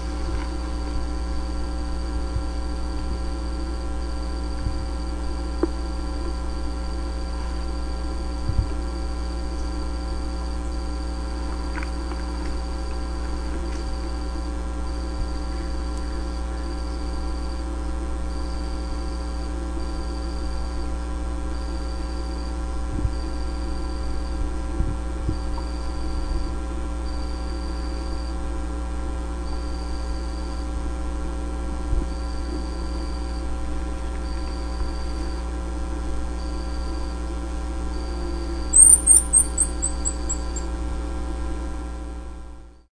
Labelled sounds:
Band-tailed Fruiteater (Pipreola intermedia)
- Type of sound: song?